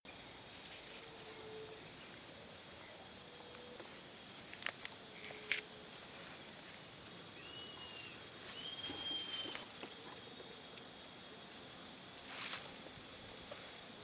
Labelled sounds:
Black-throated Mango (Anthracothorax nigricollis)
- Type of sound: call, flight call
- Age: adult
- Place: Goiânia, Goiás, Fazenda Lageado, Brazil
- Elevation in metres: 900
- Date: 2023-05-24 7:33
- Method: in the hand
- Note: Interação agonística entre dois beija flores